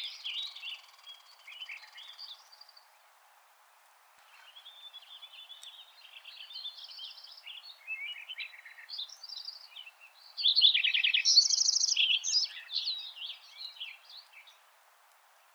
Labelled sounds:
Lincoln's Sparrow (Melospiza lincolnii)
- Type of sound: song